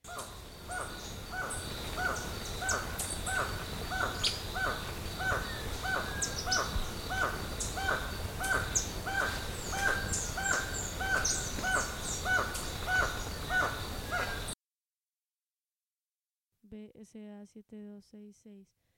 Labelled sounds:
Crimson-rumped Toucanet (Aulacorhynchus haematopygus)
- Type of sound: song
- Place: Reserva Bremen, Buenavista, Quindío, Colombia
- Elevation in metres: 1750
- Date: 2001-08-19